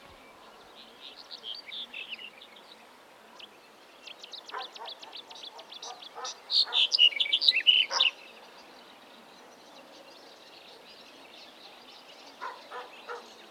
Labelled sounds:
Black-headed Bunting (Emberiza melanocephala)
- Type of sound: song
- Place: Lower Tsiknias River E of Skala Kallonis, Greece
- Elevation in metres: 0
- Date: 2023-05-02 09:00